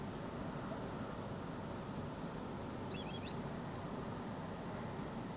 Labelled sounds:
Green Sandpiper (Tringa ochropus)
- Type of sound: nocturnal flight call
- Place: Moeskroen, Henegouwen, Waals Gewest, Belgium
- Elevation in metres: 30
- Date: 2020-06-16 02:02